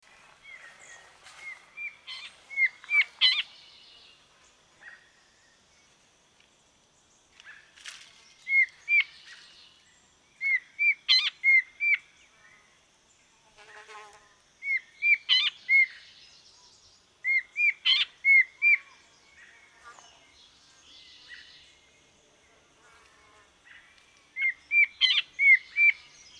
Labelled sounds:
Audubon's Oriole (Icterus graduacauda)
- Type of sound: call, song
- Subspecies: dickeyae
- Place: Volcan Nieve, Jalisco, Mexico
- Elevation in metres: 3000
- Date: 2016-06-10 06:55
- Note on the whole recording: calls and song from the same bird as in XC330588, in response to playback